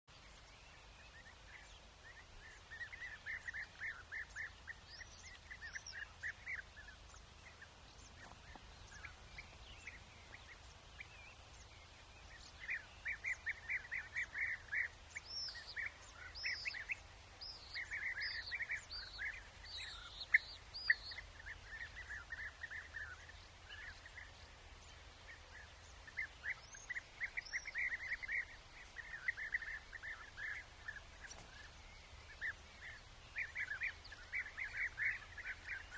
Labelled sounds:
European Bee-eater (Merops apiaster)
- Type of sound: call, flight call
- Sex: female, male
- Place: espartinas, sevilla, andalucía, Spain
- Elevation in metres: 140
- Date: 2017-05-14
- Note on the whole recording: Parte 1 de 12. Colonia de abejarucos en un talud arenoso al pie de una alambrada la cual utilizan las aves para procesar las abejas que capturan y extraer el aguijón. En el momento de la grabación las aves estaban pleno proceso de cortejo